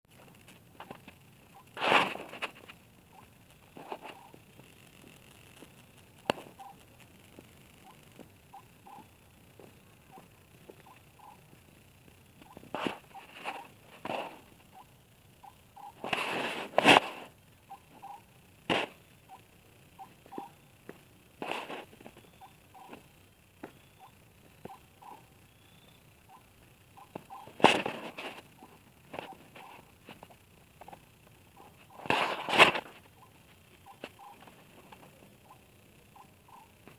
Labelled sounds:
Oriental Scops Owl (Otus sunia)
- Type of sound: song
- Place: Ramnagar, Nainital, Uttarakhand, India
- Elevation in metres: 345
- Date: 2016-03-14 20:15